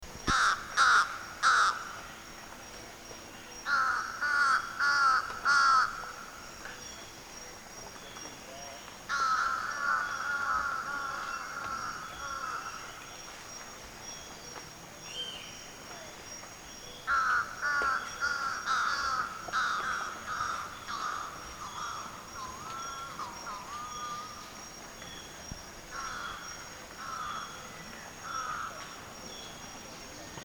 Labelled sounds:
Slender-billed Crow (Corvus enca)
- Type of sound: flight call
- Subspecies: compilator
- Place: Rainforest Discovery Center, Sepilok, Sabah, Borneo, Malaysia
- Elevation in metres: 45
- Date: 2009-10-11 08:30
- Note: Small group flying past the walkway, over the forest